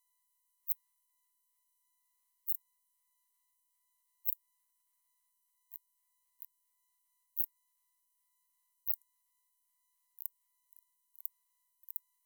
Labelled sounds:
Mediterranean Katydid (Phaneroptera nana)